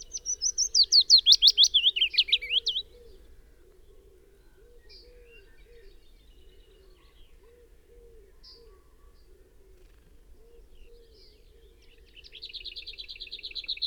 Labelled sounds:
Willow Warbler (Phylloscopus trochilus)
- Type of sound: song
- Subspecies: trochilus
- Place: Ryedale District (near West Lutton), North Yorkshire, England, United Kingdom
- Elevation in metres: 100
- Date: 2018-04-27 05:04